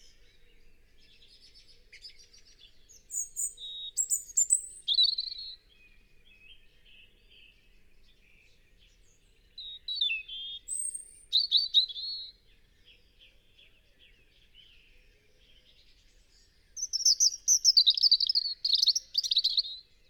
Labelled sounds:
European Robin (Erithacus rubecula)
- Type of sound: song